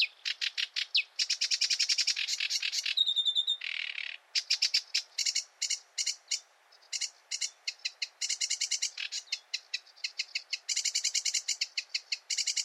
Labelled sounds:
Sedge Warbler (Acrocephalus schoenobaenus)
- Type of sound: song